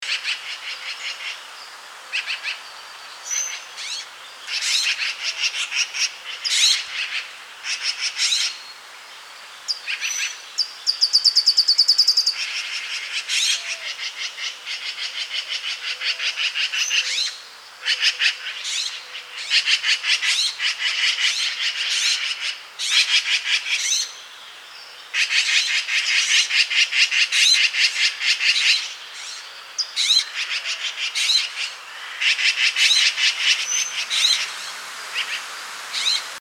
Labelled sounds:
Yellow-billed Magpie (Pica nuttalli)
- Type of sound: call
- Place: San Luis Reservoir SRA--Basalt Campground, Merced County, California, United States
- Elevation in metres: 190
- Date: 2015-05-18 06:25